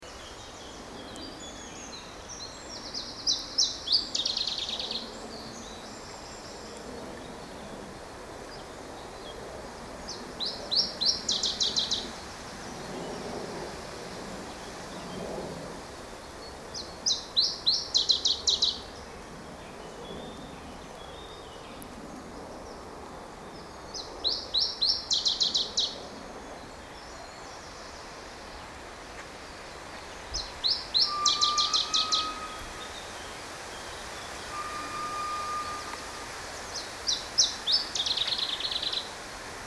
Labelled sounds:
Iberian Chiffchaff (Phylloscopus ibericus)
- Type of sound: song
- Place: Park 't Kleine Hout, Houtwijk, Den Haag, Zuid-Holland, Netherlands
- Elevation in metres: 0
- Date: 2016-05-08 10:19
- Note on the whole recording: Bird perched halfway up a deciduous tree in a small (but very lush/green) city park. Sometimes moved a few branches within the same tree in between songs. This vagrant individual has been present and singing at this location for a few weeks now. Sunny, warm weather. Recorded with internal microphone of Edirol R09-HR